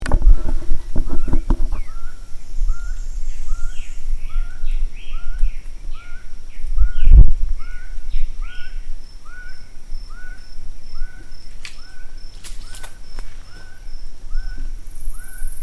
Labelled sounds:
Laughing Falcon (Herpetotheres cachinnans)
- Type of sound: song
- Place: Sabanalarga, Antioquia, Colombia
- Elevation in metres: 1000
- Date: 2017-06-14 18:00
- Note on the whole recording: Heard on forest edge in premontane forest near a stream, probably vocalizing from canopy. Recording distance was at least 20 meters